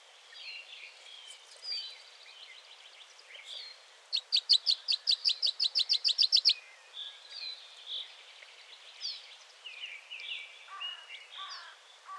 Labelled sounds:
Meadow Pipit (Anthus pratensis)